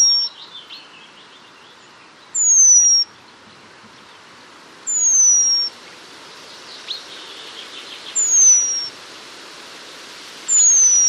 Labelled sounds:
Eurasian Penduline Tit (Remiz pendulinus)
- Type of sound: Call